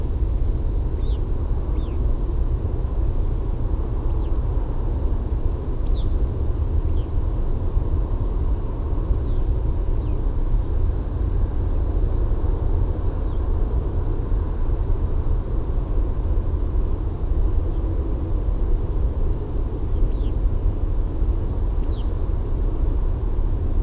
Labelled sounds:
Grey-cheeked Thrush (Catharus minimus)
- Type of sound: nocturnal flight call
- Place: Elkins Park, PA, United States
- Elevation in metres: 60
- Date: 2012-10-07 06:08